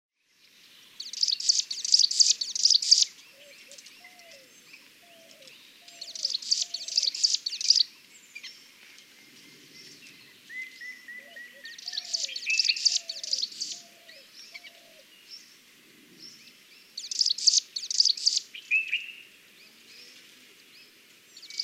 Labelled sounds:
Himalayan Prinia (Prinia crinigera)
- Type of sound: song
- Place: Pangot, Uttarakhand, India
- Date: 2019-04-12 18:00